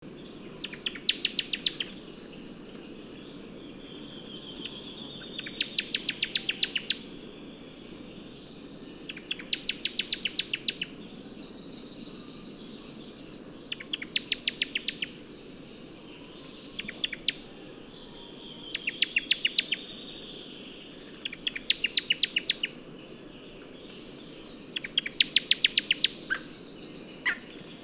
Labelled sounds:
Common Newtonia (Newtonia brunneicauda)
- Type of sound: song
- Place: Moramanga, Toamasina, Madagascar
- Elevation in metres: 950
- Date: 2010-11-18 08:30